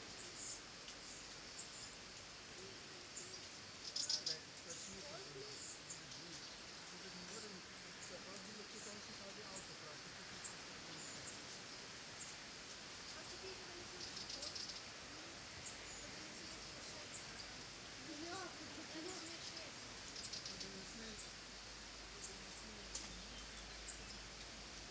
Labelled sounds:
Mediterranean Flycatcher (Muscicapa tyrrhenica)
- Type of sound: call